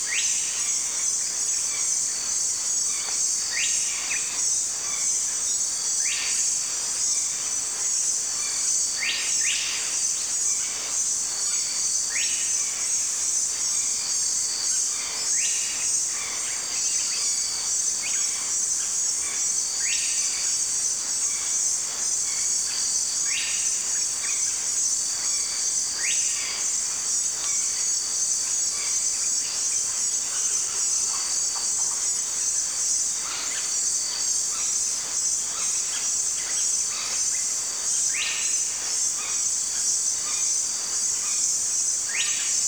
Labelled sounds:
Common Square-tailed Drongo (Dicrurus ludwigii)
- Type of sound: call
- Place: Ukami Forest, Udzungwa Mts, Iringa Region, Tanzania
- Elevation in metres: 1140
- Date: 2003-02-25
- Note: 'Mt. squirrel' in the background - need some one to work one these squirrels - pretty complex (most likely Heliosciurus undulatus - according to Thorington et al. 2012). We need a site like XC for mammals and for frogs!!